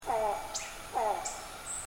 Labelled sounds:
Rufous Hornbill (Buceros hydrocorax)
- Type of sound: call
- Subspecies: mindanensis
- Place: Philippines Mindanao; Zamboanga, Pasonanca Watershed Reserve, Cabonegro, Philippines
- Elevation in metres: 650
- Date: 2009-12-09